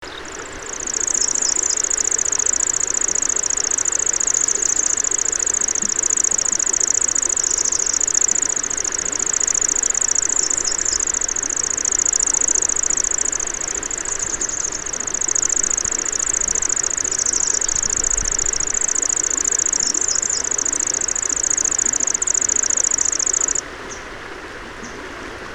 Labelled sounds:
Lanceolated Warbler (Locustella lanceolata)
- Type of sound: song
- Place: Irkutsky District, Irkutskaya oblast, Russian Federation
- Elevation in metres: 550
- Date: 2011-05-30 05:00